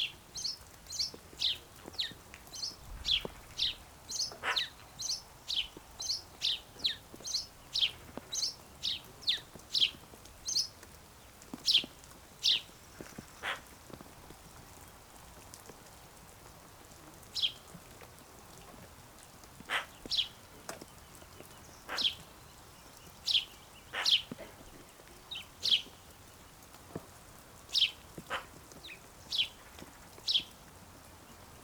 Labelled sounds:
House Sparrow (Passer domesticus)